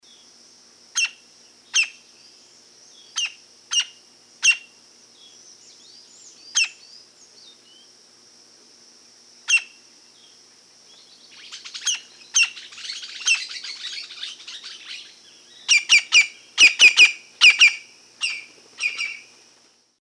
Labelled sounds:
Campo Flicker (Colaptes campestris)
- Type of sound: call
- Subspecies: campestris
- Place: São José do Goiabal, MG, Brazil
- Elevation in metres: 308
- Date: 1998-10-26 07:20